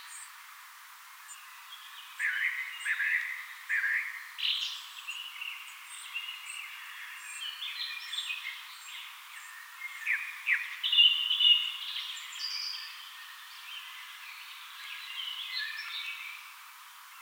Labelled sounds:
Song Thrush (Turdus philomelos)